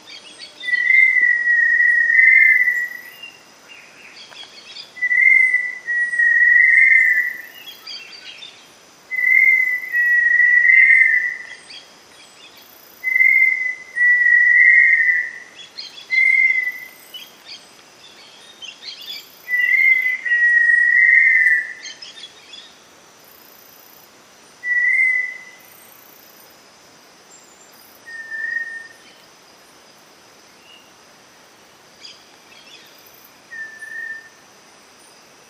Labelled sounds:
Little Tinamou (Crypturellus soui)
- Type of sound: song